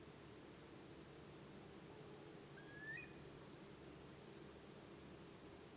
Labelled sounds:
Eurasian Curlew (Numenius arquata)
- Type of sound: flight call, nocturnal flight call
- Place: Coudray, Mayenne, Pays de la Loire, France
- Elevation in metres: 70
- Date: 2020-09-01 06:00